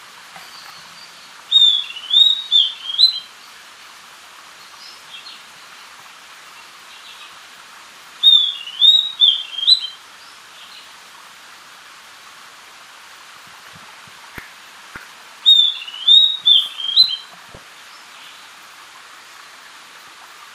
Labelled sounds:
Southern Antpipit (Corythopis delalandi)
- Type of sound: song
- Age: adult
- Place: Aparecida de Goiânia, Goiás - Serra das areias, Brazil
- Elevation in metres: 1000
- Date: 2020-12-05 6:56